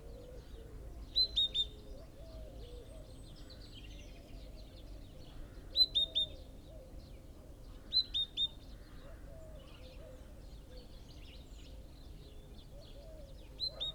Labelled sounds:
Great Tit (Parus major)
- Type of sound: call